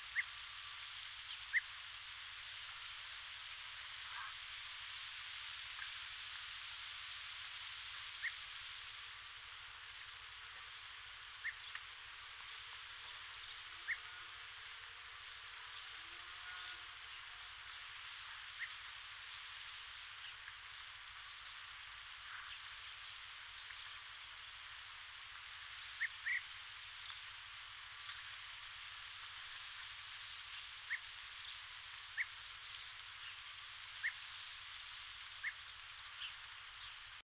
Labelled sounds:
European Bee-eater (Merops apiaster)
- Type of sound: flight call